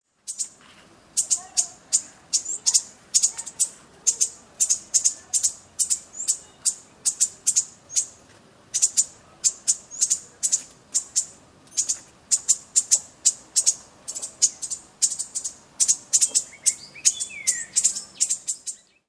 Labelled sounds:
Cabanis's Wren (Cantorchilus modestus)
- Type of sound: call
- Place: Hotel Bougainvillea, San Jose, Costa Rica
- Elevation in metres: 1200
- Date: 2019-07-26 16:30
- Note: Birds were initially fussing outside my hotel room, so I recorded the fuss and played it back to get them to pop up